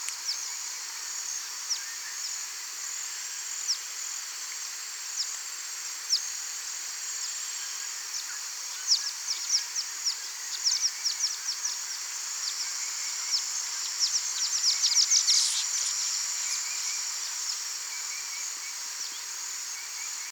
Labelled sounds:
White-thighed Swallow (Atticora tibialis)
- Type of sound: call